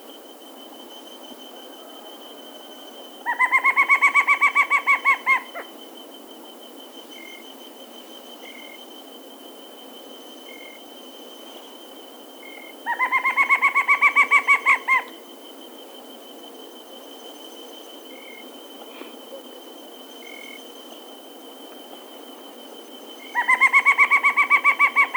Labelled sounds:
Koepcke's Screech Owl (Megascops koepckeae)
- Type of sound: song